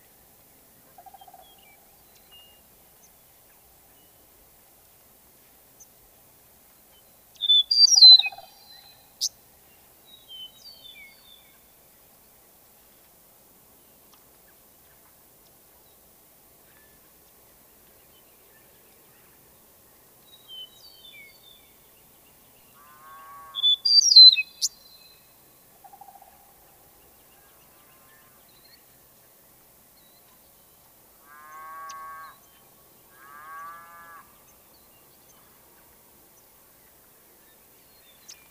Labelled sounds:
Eastern Meadowlark (Sturnella magna)